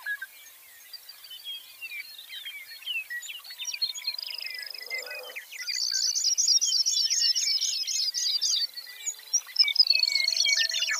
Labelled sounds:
Sprague's Pipit (Anthus spragueii)
- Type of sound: flight song